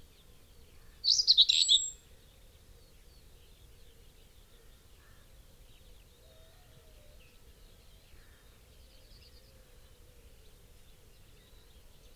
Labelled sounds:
Common Whitethroat (Curruca communis)